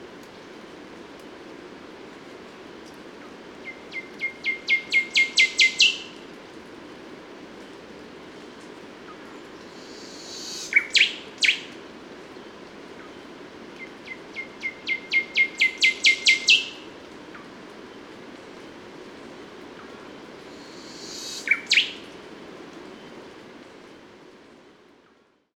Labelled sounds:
Regent Whistler (Pachycephala schlegelii)
- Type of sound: song